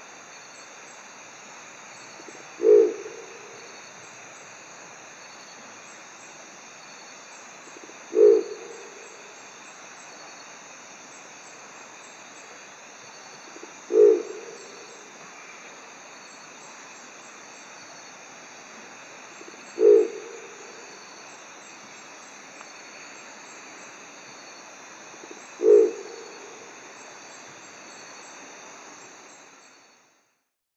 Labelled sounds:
Crested Owl (Lophostrix cristata)
- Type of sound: song